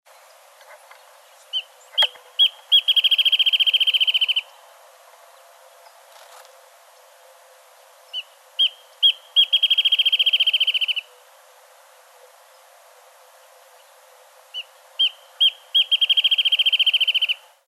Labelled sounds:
Wrentit (Chamaea fasciata)
- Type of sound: song
- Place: Bell View Trail West (near Trabuco Canyon), Orange County, California, United States
- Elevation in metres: 360
- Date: 2017-03-04 16:00
- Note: initially heard male singing in competition with a Cactus Wren nearby. Wrentit was difficult to locate. Playback used to get better approximation and narrow the gap in distance as with background noise. Recorded on Zoom H4N using device handle (hand held). Cleanup in Adobe Audition, removed wind rumble by filtering frequencies below 500Hz. Wrentit vocalization is above 500Hz thus no impact on vocal tonality destruction